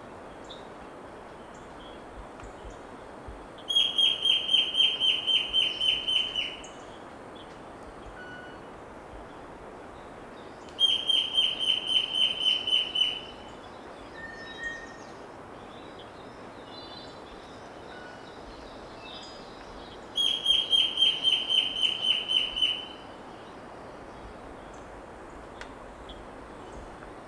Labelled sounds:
Zeledon's Antbird (Percnostola zeledoni)
- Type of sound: song